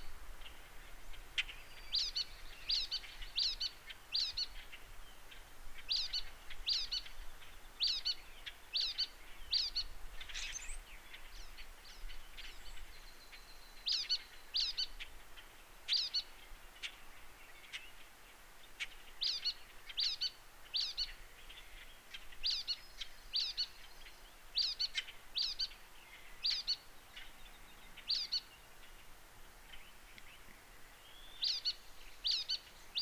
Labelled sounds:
Brown-headed Nuthatch (Sitta pusilla)
- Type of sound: song